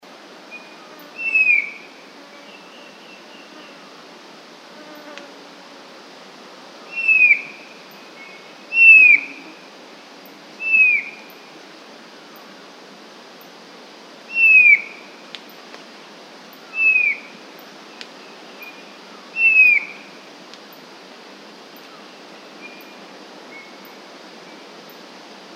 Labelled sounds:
Barred Cuckooshrike (Coracina lineata)
- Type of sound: call
- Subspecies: axillaris
- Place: Varirata National Park, National Capital District, Papua New Guinea
- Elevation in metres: 800
- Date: 2007-07-02 10:22